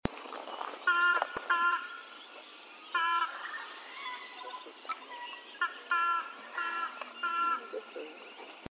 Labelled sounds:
Sharp-tailed Ibis (Cercibis oxycerca)
- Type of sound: call
- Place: Hato Pinero, Laguna Alta, Cojedes, Venezuela
- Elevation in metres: 70
- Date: 2008-01-24 18:00